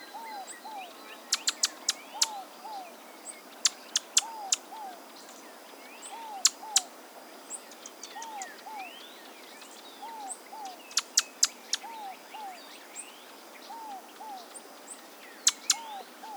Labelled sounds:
Stripe-headed Sparrow (Peucaea ruficauda)